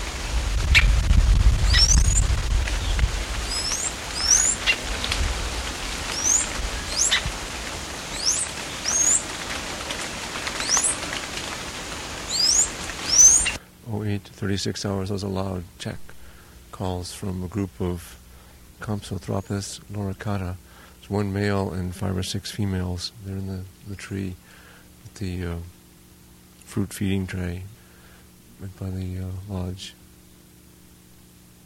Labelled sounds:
Scarlet-throated Tanager (Compsothraupis loricata)
- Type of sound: call?